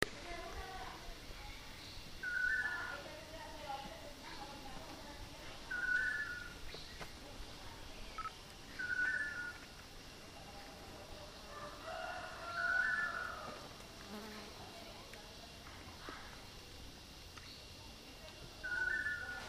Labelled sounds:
Long-tailed Manakin (Chiroxiphia linearis)
- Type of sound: song
- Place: Cerro Guanacaure, Dept. of Choluteca, Honduras
- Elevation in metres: 600
- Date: 2015-07-11 08:30